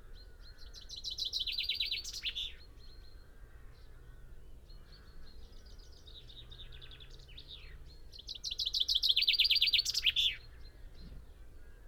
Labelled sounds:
Common Chaffinch (Fringilla coelebs)
- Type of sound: song